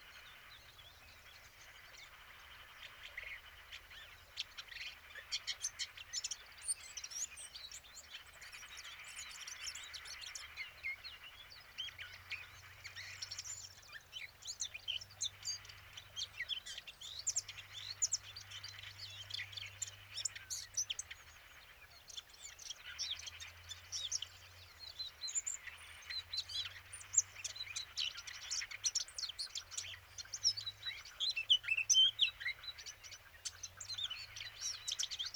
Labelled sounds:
Eurasian Blackcap (Sylvia atricapilla)
- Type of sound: song